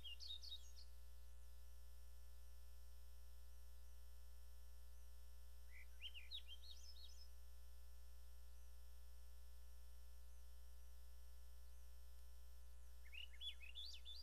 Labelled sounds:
Swainson's Thrush (Catharus ustulatus)
- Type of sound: song